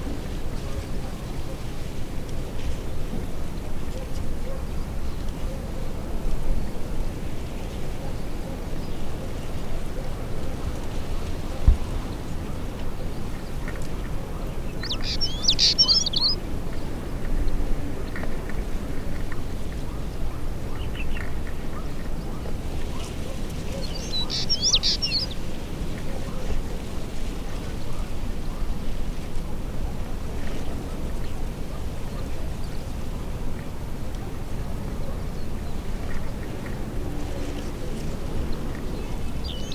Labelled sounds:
Siberian Stonechat (Saxicola maurus)
- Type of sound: song